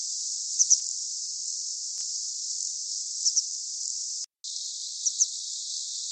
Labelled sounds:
Grey Wagtail (Motacilla cinerea)
- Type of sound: flight call
- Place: Pyrénées National Park (near Laruns), Pyrénées-Atlantiques, Aquitaine, France
- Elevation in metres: 1700
- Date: 2013-08-05 12:00